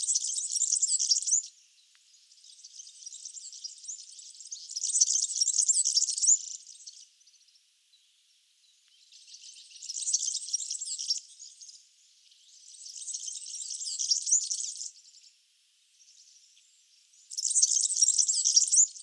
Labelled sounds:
European Serin (Serinus serinus)
- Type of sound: song